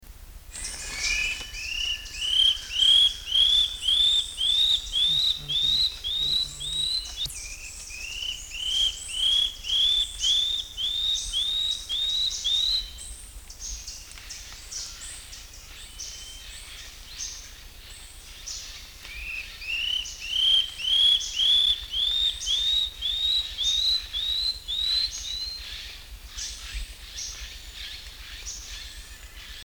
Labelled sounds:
Xingu Scale-backed Antbird (Willisornis vidua)
- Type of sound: song
- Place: Cristalino Jungle Lodge, MT, Brazil
- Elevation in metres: 240
- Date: 2004-06-23
- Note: Previously published on AVoCet as AV10120. Certainty: 100%. ID determined by: not specifically indicated; recordist normally sees birds recorded and indicates if any question; matches XC cuts. GPS: Google Earth